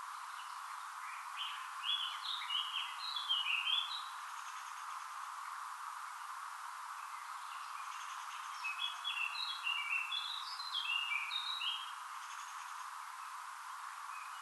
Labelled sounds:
Eurasian Blackcap (Sylvia atricapilla)
- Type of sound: song